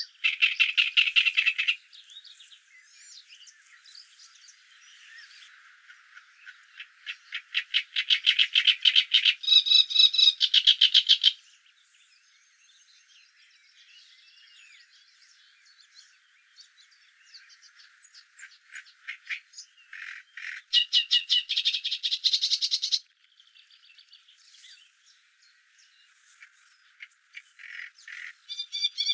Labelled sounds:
Great Reed Warbler (Acrocephalus arundinaceus)
- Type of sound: song